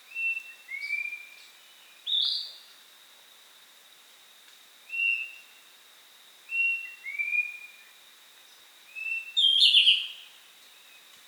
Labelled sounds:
Rusty-breasted Cuckoo (Cacomantis sepulcralis)
- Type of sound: song